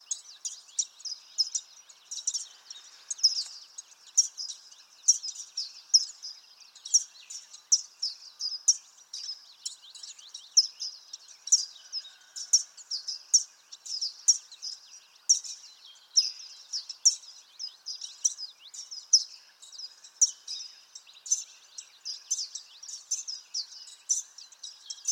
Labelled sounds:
Striped Sparrow (Oriturus superciliosus)
- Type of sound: dawn song
- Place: Toluca de Lerdo, Toluca, Estado de México, Mexico
- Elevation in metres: 2700
- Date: 2021-07-14 07:00